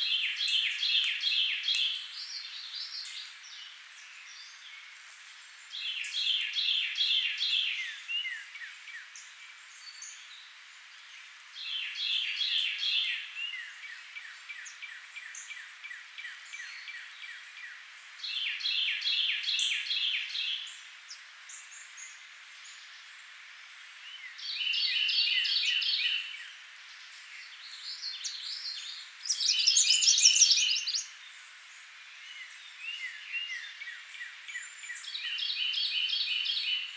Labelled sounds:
Chestnut-sided Warbler (Setophaga pensylvanica)